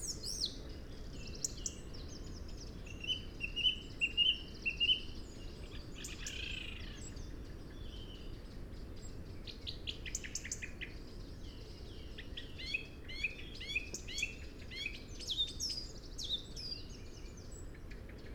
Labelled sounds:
Song Thrush (Turdus philomelos)
- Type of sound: song